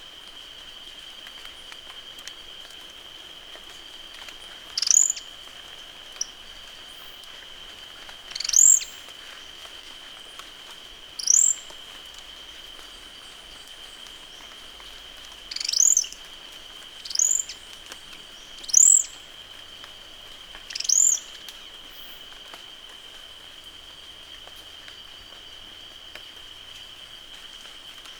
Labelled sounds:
White-bibbed Manakin (Corapipo leucorrhoa)
- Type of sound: lekking